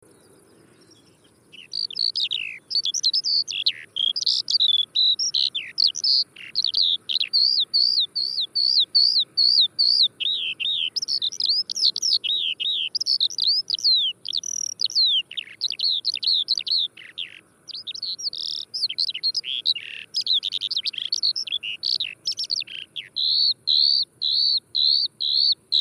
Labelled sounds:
Eurasian Skylark (Alauda arvensis)
- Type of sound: song
- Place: - 22:00 Germany Mannheim, Baden Württemberg
- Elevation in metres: 97
- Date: 2009-06-29 20:00